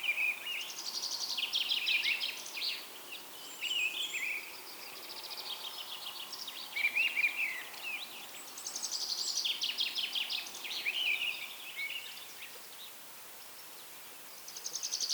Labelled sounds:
Mistle Thrush (Turdus viscivorus)
- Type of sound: song